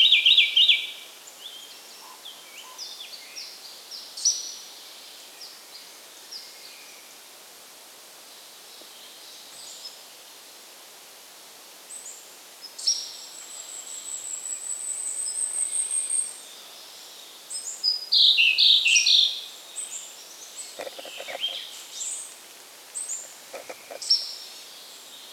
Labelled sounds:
Siberian Blue Robin (Larvivora cyane)
- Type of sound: song